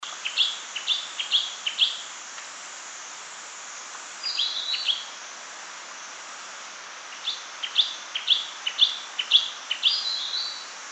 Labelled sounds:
Clicking Shrike-babbler (Pteruthius intermedius)
- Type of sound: song
- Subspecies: intermedius
- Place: east of Ho Tuyen Lam Lake, Dalat Plateau, Lam Ha District, Lâm Đồng, Vietnam
- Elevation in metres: 1500
- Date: 2014-03-08 08:44